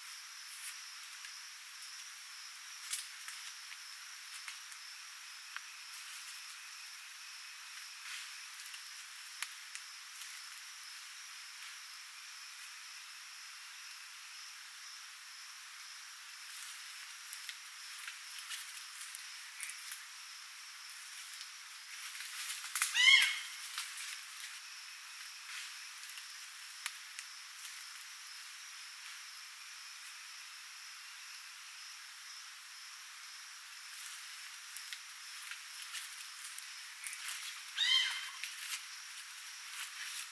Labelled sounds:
Guianan Cock-of-the-rock (Rupicola rupicola)
- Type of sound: call